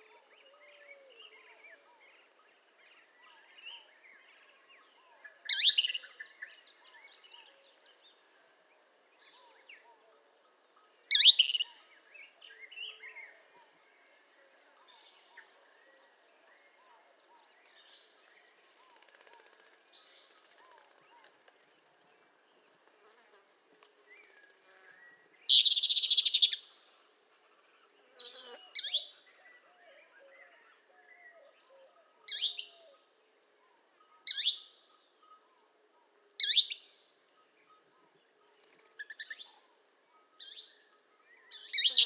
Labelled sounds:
Thick-billed Kingbird (Tyrannus crassirostris)
- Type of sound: call